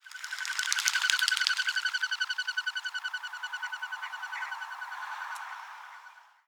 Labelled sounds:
Common Goldeneye (Bucephala clangula)
- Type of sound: flight call
- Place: Järpen, Åre Municipality, Jämtlands län, Sweden
- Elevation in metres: 320
- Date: 2015-05-17 13:00